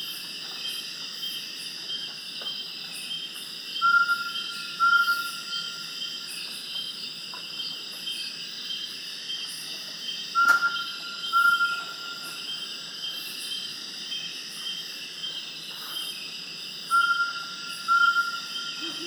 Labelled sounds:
Mountain Scops Owl (Otus spilocephalus)
- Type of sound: song